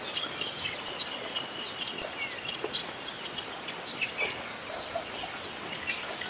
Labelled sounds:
Glittering-bellied Emerald (Chlorostilbon lucidus)
- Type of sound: song
- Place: Sítio Pau Preto, Potengi-CE, Ceará, Brazil
- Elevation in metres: 550
- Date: 2019-01-06 5:57